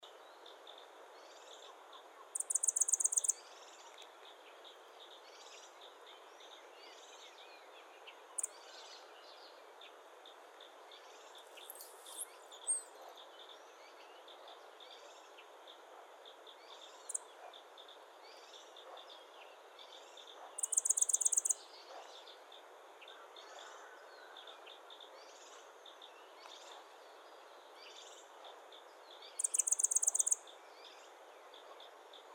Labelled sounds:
Red Fody (Foudia madagascariensis)
- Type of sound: song
- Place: Centr'est Hotel, Ranomafana NP, Fianarantsoa Prov., Madagascar
- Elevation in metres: 680
- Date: 2007-11-20 05:30
- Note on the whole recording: Both the high chipping and the thin sizzling sounds are songs of this fody